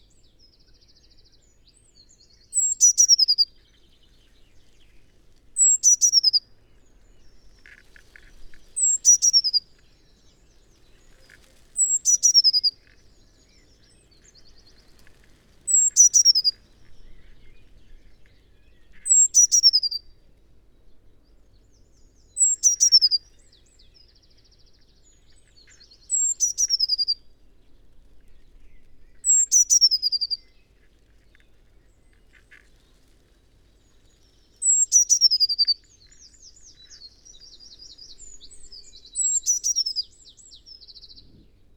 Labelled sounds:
Eurasian Blue Tit (Cyanistes caeruleus)
- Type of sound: call